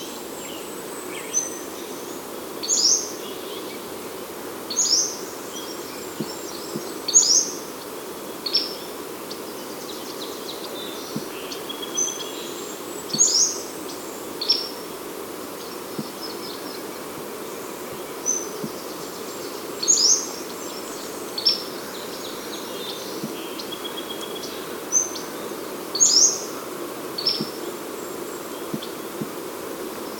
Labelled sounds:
Pacific-slope Flycatcher (Empidonax difficilis)
- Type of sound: song
- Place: Olympia, Thurston County, Washington, United States
- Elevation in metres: 20
- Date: 2019-05-01 08:17